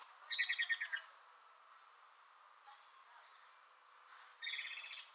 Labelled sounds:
Pale-breasted Thrush (Turdus leucomelas)
- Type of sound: call, song
- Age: adult
- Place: Ibagué, Ibagué, Tolima, Colombia
- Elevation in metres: 1200
- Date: 2019-09-19 07:00